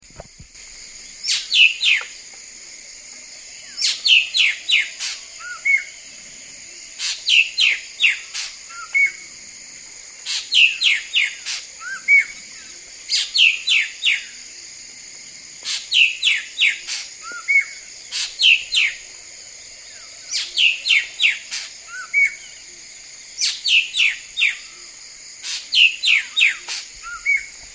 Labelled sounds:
Balicassiao (Dicrurus balicassius)
- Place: Sablayan Penal Colony, Mindoro, Philippines
- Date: 2009-05-09 15:00